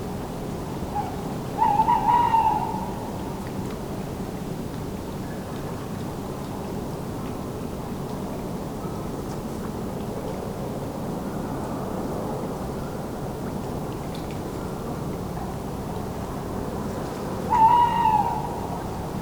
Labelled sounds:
Tawny Owl (Strix aluco)